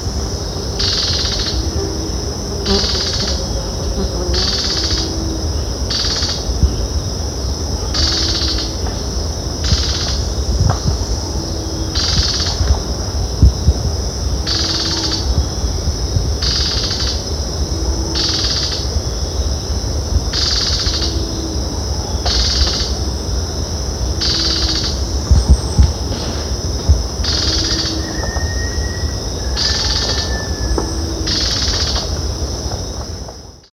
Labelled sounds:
White-breasted Wood Wren (Henicorhina leucosticta)
- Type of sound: alarm